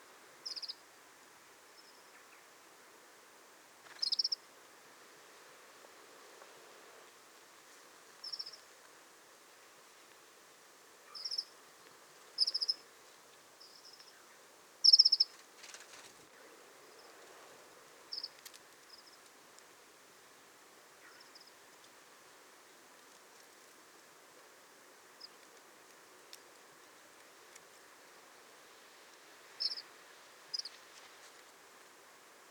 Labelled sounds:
Brown Accentor (Prunella fulvescens)
- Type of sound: flight call, several types of calls in flight
- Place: Chandmani, Khovd, Mongolia
- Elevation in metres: 3400
- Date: 2022-08-28 10:00